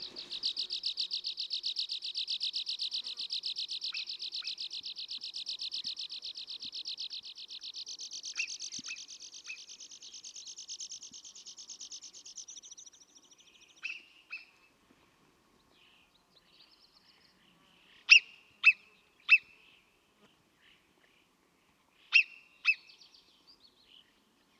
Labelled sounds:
Water Pipit (Anthus spinoletta)
- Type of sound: song
- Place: Arrondissement de Grenoble (near Villard-de-Lans), Isere, Auvergne-Rhône-Alpes, France
- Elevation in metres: 1900
- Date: 2022-05-27 08:00